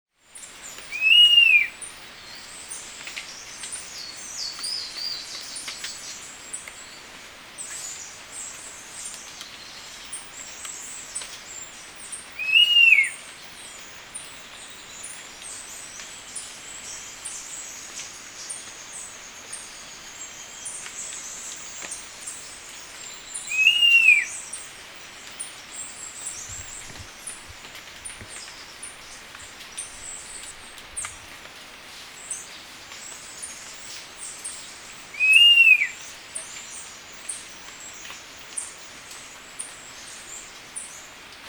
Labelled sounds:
Scaled Fruiteater (Ampelioides tschudii)
- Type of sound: song
- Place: Tandayapa Valley, Pichincha, Ecuador
- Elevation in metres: 1750
- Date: 2012-01-15 11:40
- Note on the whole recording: Natural vocalization of male